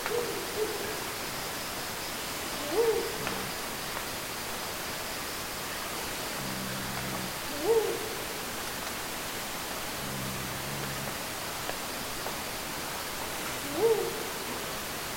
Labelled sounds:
African Wood Owl (Strix woodfordii)
- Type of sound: call